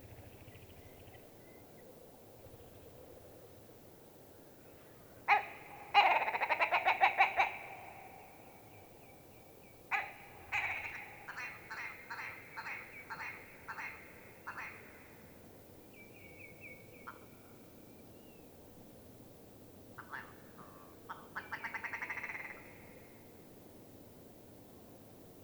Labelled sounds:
Willow Ptarmigan (Lagopus lagopus)
- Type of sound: song